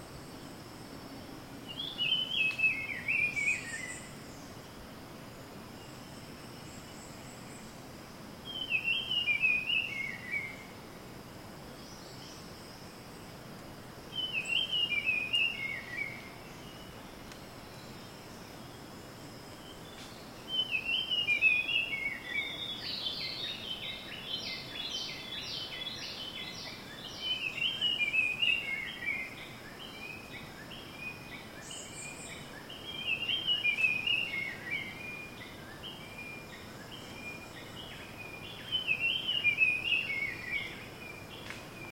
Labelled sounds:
Flame-templed Babbler (Dasycrotapha speciosa)
- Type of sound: song